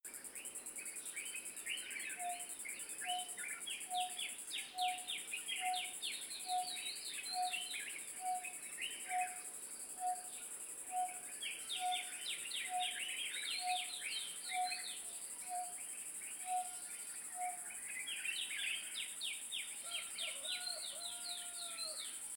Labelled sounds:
Lowland Sooty Boubou (Laniarius leucorhynchus)
- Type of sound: song
- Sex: male
- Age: adult
- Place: Mbam et Djerem National Park, WCS headquarters, Cameroon
- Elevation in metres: 850
- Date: 2019-03-13 06:00
- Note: I heard a male on woodland savanna near the ground